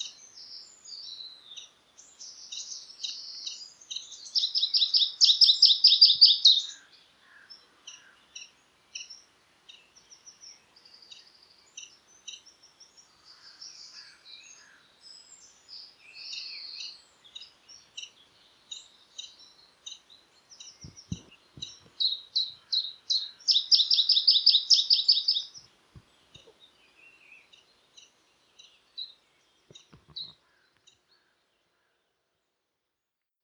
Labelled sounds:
Common Chiffchaff (Phylloscopus collybita)